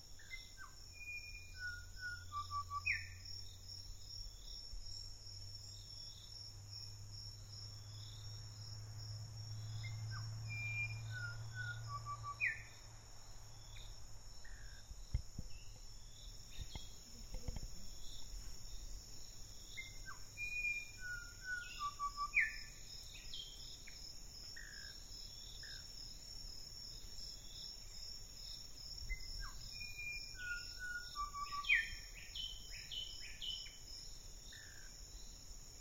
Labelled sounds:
Antioquia Wren (Thryophilus sernai)
- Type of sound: song